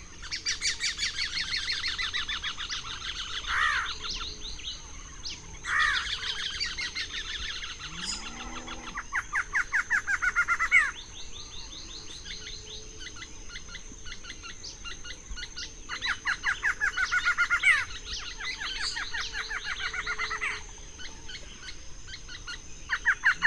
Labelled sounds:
Rusty-backed Spinetail (Cranioleuca vulpina)